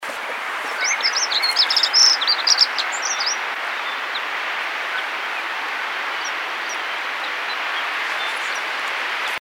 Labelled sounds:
Dunnock (Prunella modularis)
- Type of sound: flight call, song
- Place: Lake Ohau, Otago, New Zealand
- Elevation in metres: 550
- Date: 2015-11-16 20:30
- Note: A single natural song from a bird atop a gorse bush before it flew to a new song perch quite a distance away over the other side of the hotel